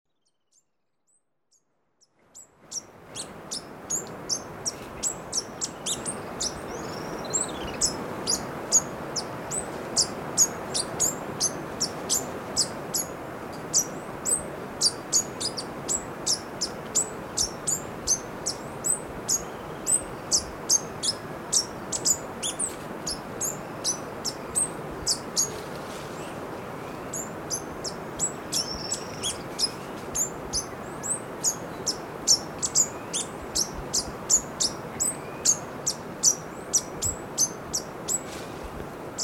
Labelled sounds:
Plushcap (Catamblyrhynchus diadema)
- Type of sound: song
- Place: Bosque Cachil, Peru
- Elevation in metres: 2500
- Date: 2010-07-23 08:20